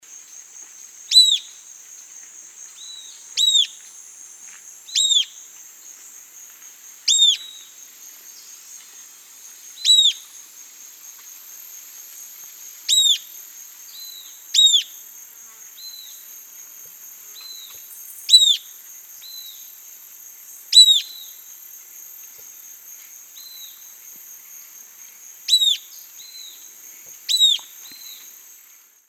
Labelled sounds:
Grey-crowned Flatbill (Tolmomyias poliocephalus)
- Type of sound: call
- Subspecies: sclateri
- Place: Serra dos Carajás. Road to Salobo, Brazil
- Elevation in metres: 660
- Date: 2002-02-03 12:36